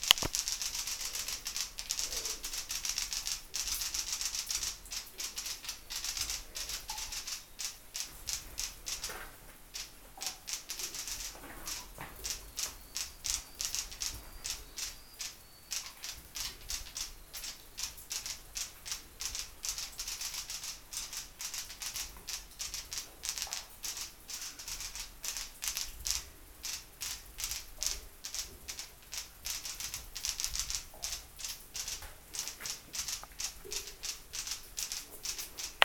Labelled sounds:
Pygmy Swiftlet (Collocalia troglodytes)
- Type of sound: echo location
- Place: Dinagat Island, Philippines
- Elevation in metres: 5
- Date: 2018-05-25 11:30